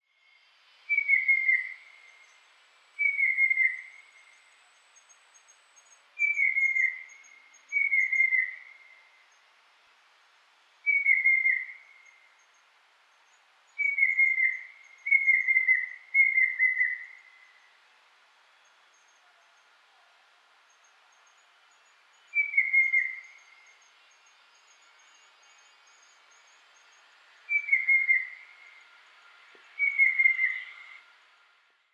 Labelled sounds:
Banded Bay Cuckoo (Cacomantis sonneratii)
- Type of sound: song
- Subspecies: sonneratii
- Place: Phou Phamarn Rock View Point, Phou Hin Poun NPA, Khammouane, Laos
- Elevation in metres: 480
- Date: 2023-06-04 18:00